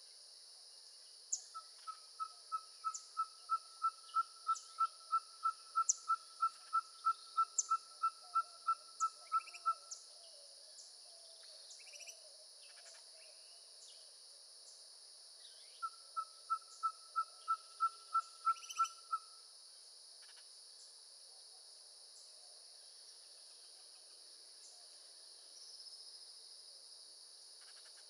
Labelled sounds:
Ferruginous Pygmy Owl (Glaucidium brasilianum)